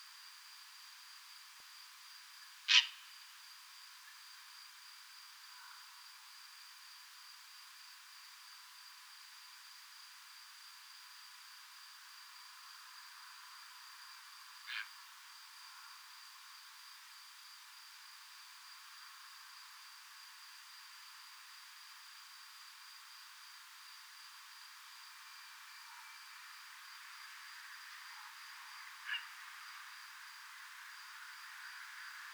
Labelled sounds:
Purple Heron (Ardea purpurea)
- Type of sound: flight call, nocturnal flight call
- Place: Aljarafe (near Sanlúcar la Mayor), Sevilla, Andalucía, Spain
- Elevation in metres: 140
- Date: 2023-09-07 01:15
- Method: in the hand